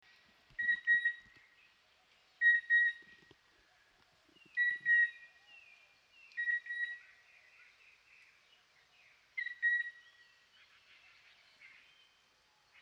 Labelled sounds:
Chestnut-winged Cuckoo (Clamator coromandus)
- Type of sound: song
- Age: adult
- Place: Shanghai, Shanghai Shi, Haiwan Forest Park, China
- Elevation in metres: 0
- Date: 2021-05-30 10:00